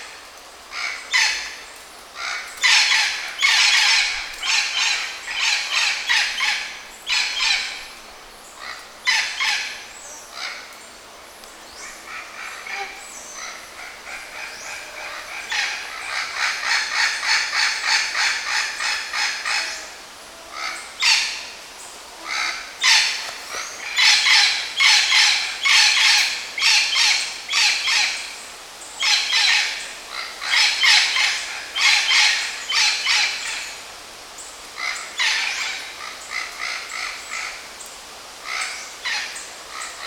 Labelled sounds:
Orange-winged Amazon (Amazona amazonica)
- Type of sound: canto